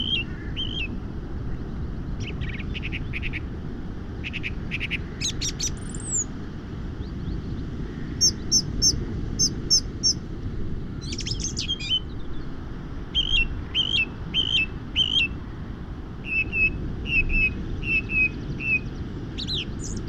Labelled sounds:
Song Thrush (Turdus philomelos)
- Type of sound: call, song
- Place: Arklow, Wicklow, County Wicklow, Ireland
- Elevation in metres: 20
- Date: 2022-03-22 13:00